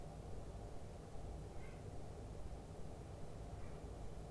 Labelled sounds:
Grey Heron (Ardea cinerea)
- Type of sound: flight call
- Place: Herwijnen, West Betuwe, Gelderland, Netherlands
- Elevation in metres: 0
- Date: 2022-09-12 23:08